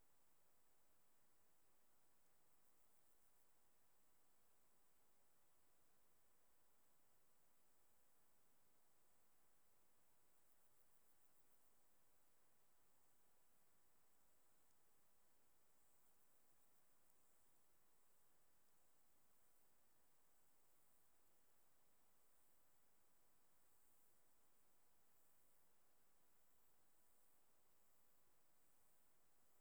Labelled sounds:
Uhagon's Grasshopper (Omocestus uhagonii)
- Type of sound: calling song
- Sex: male
- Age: adult
- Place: (Madrid) Alto de Navocerrada, 12 july 2019 loc 2, Spain
- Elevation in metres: 2150
- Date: 2019-07-12 13:52